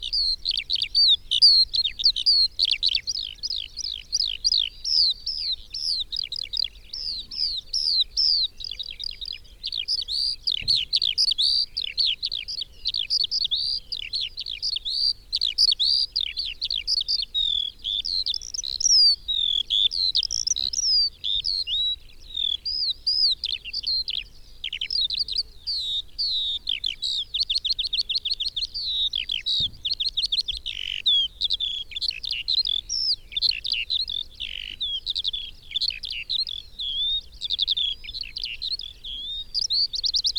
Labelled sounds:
Eurasian Skylark (Alauda arvensis)
- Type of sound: song